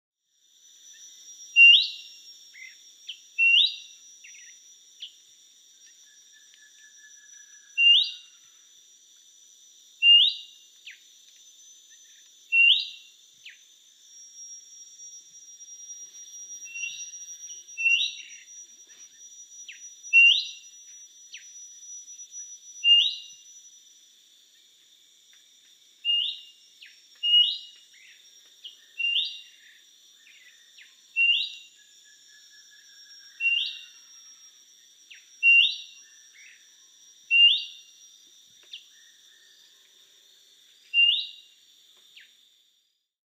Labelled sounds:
Ferruginous Babbler (Pellorneum bicolor)
- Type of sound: song
- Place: Jenut Muda trail. Taman Negara, Pahang, Malaysia
- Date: 2014-06-01 11:30